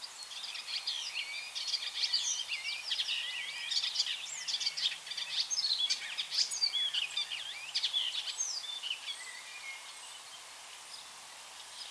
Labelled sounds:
Icterine Warbler (Hippolais icterina)
- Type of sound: song